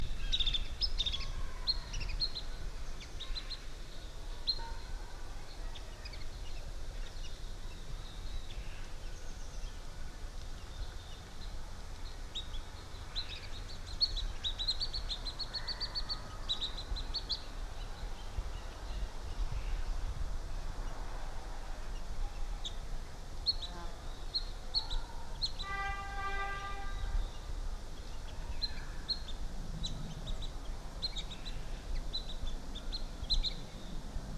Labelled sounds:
Pygmy Nuthatch (Sitta pygmaea)
- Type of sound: call
- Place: Cuyamaca State Park, CA 1000 -, United States
- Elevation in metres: 2000
- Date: 2007-02-20 14:50